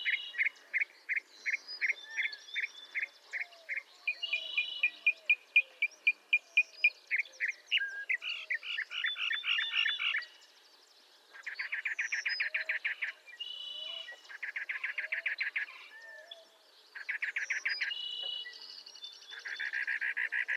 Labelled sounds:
Northern Mockingbird (Mimus polyglottos)
- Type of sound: song